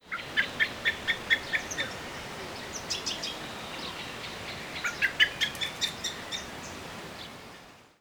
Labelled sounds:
Common Blackbird (Turdus merula)
- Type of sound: call
- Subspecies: azorensis
- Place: Furnas, S.Miguel, Açores, Portugal
- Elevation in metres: 280
- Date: 2015-07-03 18:00